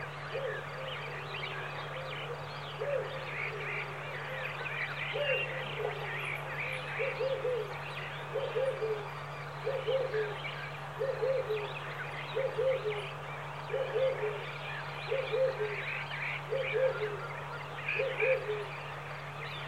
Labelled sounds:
Mourning Collared Dove (Streptopelia decipiens)
- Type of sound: call
- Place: Ndutu, Tanzania
- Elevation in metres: 1600
- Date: 2011-11-23 06:00
- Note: Zoom H4n Røde VideoMic, Ndutu Safari Lodge